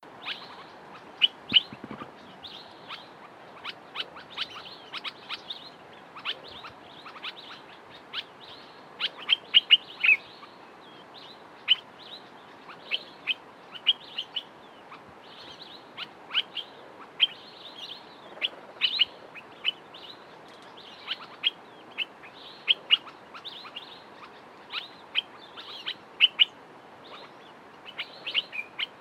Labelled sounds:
Dark-capped Bulbul (Pycnonotus tricolor)
- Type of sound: song
- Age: adult
- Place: Makana Local Municipality (near Grahamstown), Western District, Eastern Cape, South Africa
- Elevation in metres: 600
- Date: 2020-02-23 08:00
- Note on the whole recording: At least two bird singing from a bush in the early morning in summer